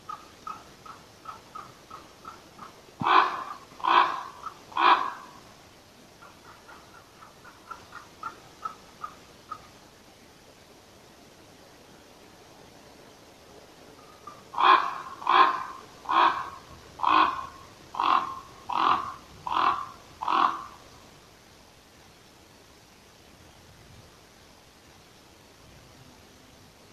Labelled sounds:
Northern Raven (Corvus corax)
- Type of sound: call